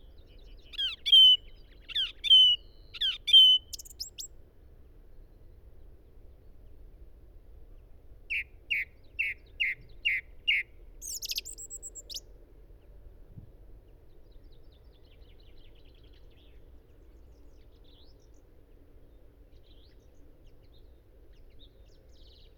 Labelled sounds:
Song Thrush (Turdus philomelos)
- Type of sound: song